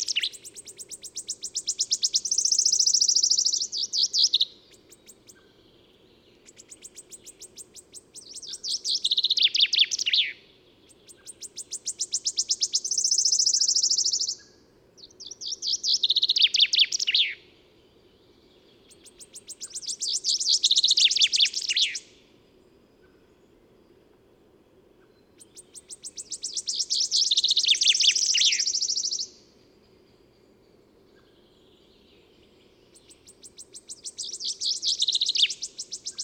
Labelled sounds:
Wood Warbler (Phylloscopus sibilatrix)
- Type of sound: song